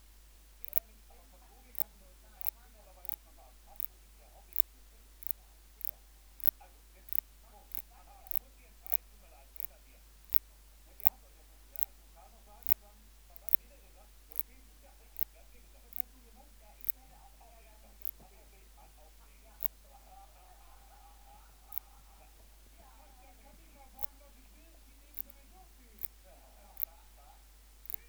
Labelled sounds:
Mediterranean Katydid (Phaneroptera nana)
- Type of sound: calling song